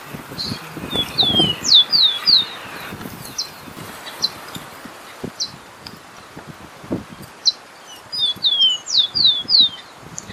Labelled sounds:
Rufous-collared Sparrow (Zonotrichia capensis)
- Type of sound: song
- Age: adult
- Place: Parque Estadual do Esphinillo Barra do Quaraí, Brazil
- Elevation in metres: 70
- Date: 2021-11-03 7:05